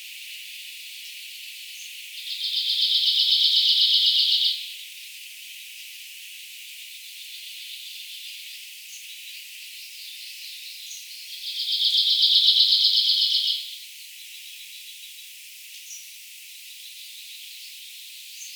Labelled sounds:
Arctic Warbler (Phylloscopus borealis)
- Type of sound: song